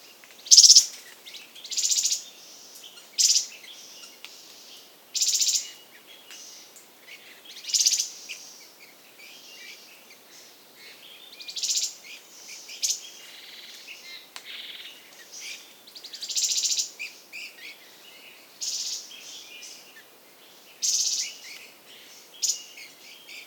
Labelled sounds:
Huet's Fulvetta (Alcippe hueti)
- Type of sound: alarm call, call
- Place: 武宣百崖槽大峡谷, Laibin, Guangxi, China
- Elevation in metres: 5
- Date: 2023-01-19 11:53
- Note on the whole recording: one in a large flock calling at the lower part of the tree